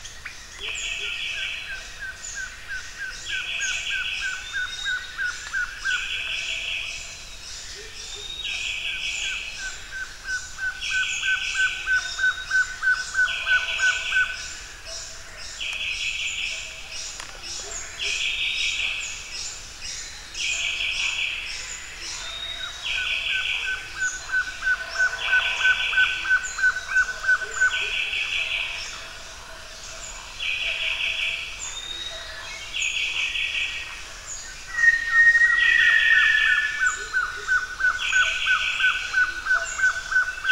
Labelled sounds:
Gartered Trogon (Trogon caligatus)
- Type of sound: ID certainty 100%. (Archiv. tape 162 side B track 39 seq. B)